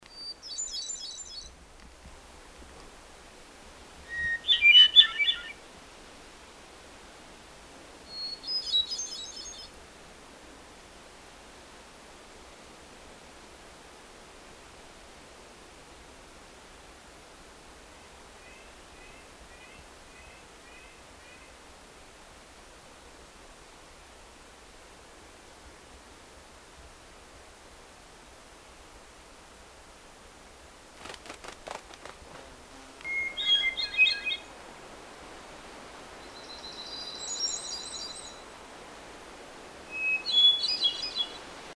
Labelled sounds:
Hermit Thrush (Catharus guttatus)
- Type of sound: song
- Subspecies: faxoni
- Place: Noland Divide Trail, Great Smoky Mountains National Park, Tennessee, United States
- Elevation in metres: 1700
- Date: 2013-06-10 10:00
- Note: First bird on territory along this trail. Same bird as XC138239